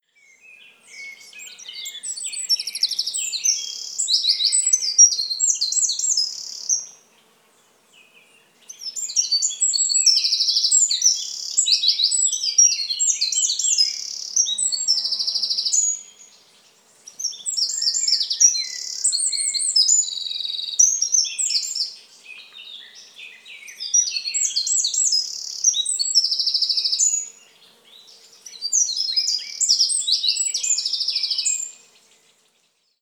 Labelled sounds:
Eurasian Wren (Troglodytes troglodytes)
- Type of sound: song
- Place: Roussayrolles, Tarn, Occitanie, France
- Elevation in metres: 480
- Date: 2020-06-21 08:25